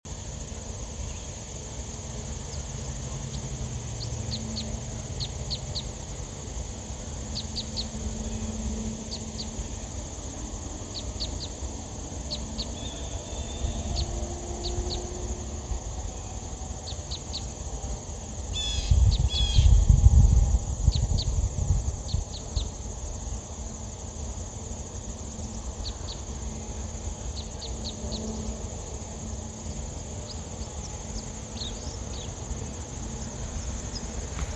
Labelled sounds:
Red Crossbill (Loxia curvirostra)
- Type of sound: call, song
- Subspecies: minor
- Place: Stanley (near Fargo), Cass County, North Dakota, United States
- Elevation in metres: 280
- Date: 2023-09-14 09:33
- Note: Single bird atop a spruce tree. Calls steadily but broke into a brief song